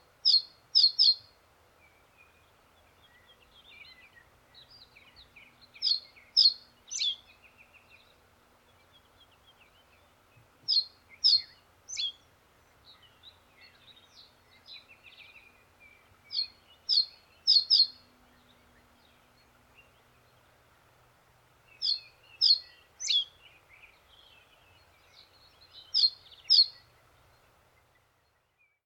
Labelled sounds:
Common Reed Bunting (Emberiza schoeniclus)
- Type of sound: song